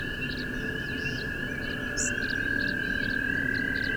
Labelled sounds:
Indigo Bunting (Passerina cyanea)
- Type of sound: nocturnal flight call
- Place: Township Of Cavan Monaghan (near Millbrook), Peterborough County, Ontario, Canada
- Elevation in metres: 260
- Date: 2022-05-14 05:00
- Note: Millbrook NFC Station, 140 ms